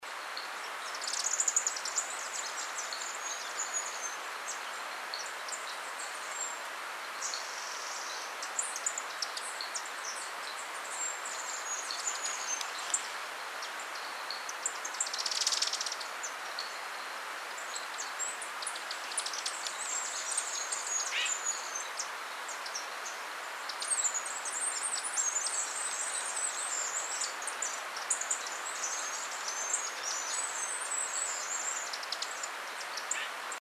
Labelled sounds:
Superciliaried Hemispingus (Thlypopsis superciliaris)
- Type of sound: call, song
- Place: Finca La Carbonera (canon del rio Toche), Tolima, Colombia
- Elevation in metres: 2800
- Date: 1998-06-10 07:43